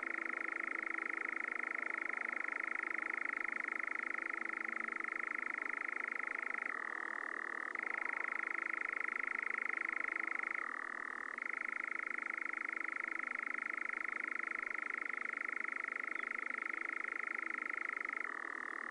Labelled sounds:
European Nightjar (Caprimulgus europaeus)
- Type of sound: song